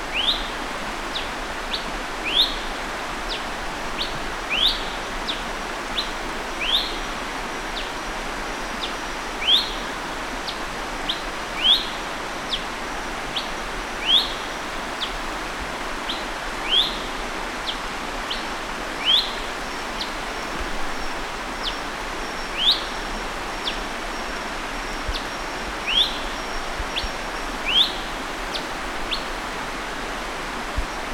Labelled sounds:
Horsfield's Babbler (Malacocincla sepiaria)
- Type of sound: song